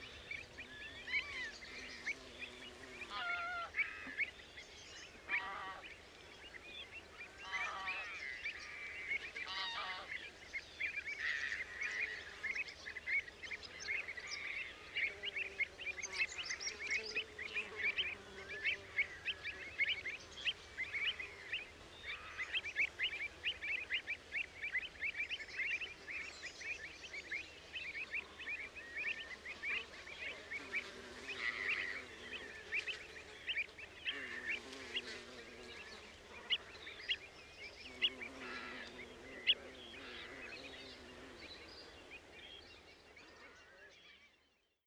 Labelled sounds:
Pied Avocet (Recurvirostra avosetta)